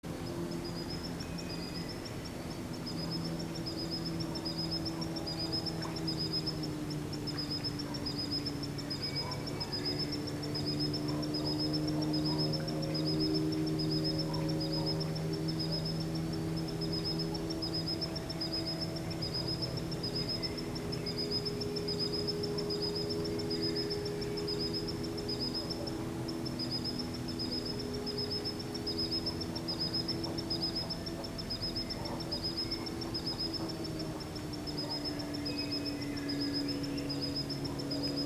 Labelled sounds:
Common Sandpiper (Actitis hypoleucos)
- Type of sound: call
- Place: Kokshamary, Zvenigovsky District, Mari El Republic, Russian Federation
- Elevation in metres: 50
- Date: 2021-05-11 06:00